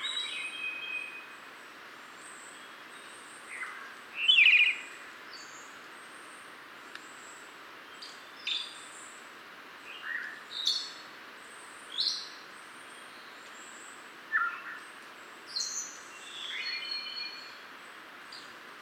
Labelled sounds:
Amami Thrush (Zoothera major)
- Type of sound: song